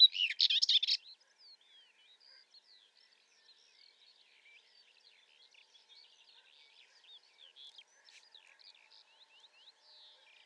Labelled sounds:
Melodious Warbler (Hippolais polyglotta)
- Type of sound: song